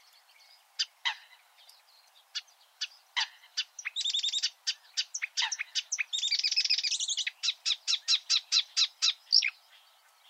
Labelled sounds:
Marsh Warbler (Acrocephalus palustris)
- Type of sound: song